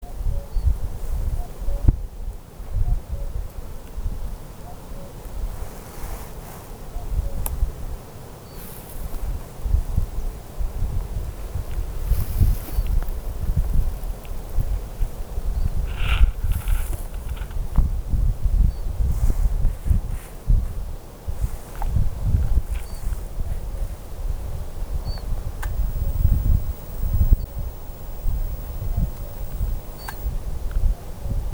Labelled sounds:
Common Chiffchaff (Phylloscopus collybita)
- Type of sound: call
- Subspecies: tristis
- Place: Tulkibas, South Kazakhstan, Kazakhstan
- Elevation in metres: 1900
- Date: 2014-05-14 04:00